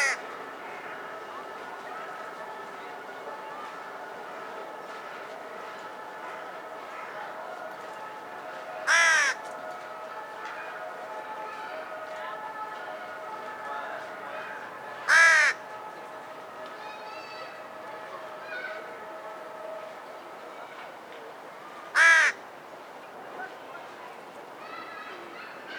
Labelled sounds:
Carrion Crow (Corvus corone)
- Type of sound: call